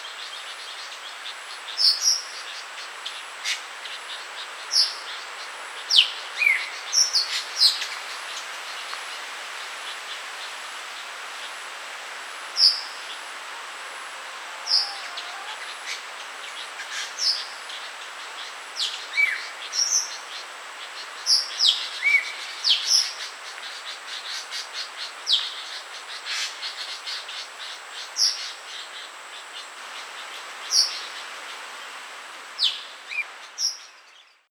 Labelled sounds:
Hair-crested Drongo (Dicrurus hottentottus)
- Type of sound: song